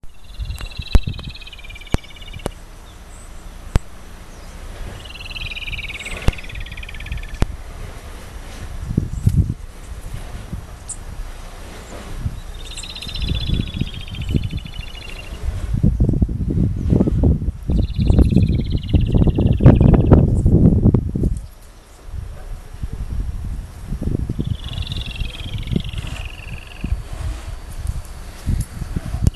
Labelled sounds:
Rufous-tailed Robin (Larvivora sibilans)
- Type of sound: song
- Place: Eocheongdo-ri, Eocheong-do, South Korea
- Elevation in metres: 20
- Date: 2014-05-04 07:30